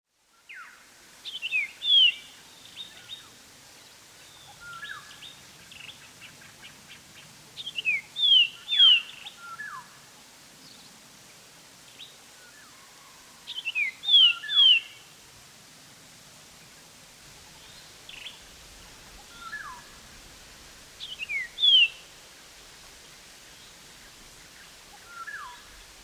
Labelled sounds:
Common Iora (Aegithina tiphia)
- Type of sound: song
- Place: Cat Tien National Park, Cochinchina, Vietnam
- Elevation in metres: 370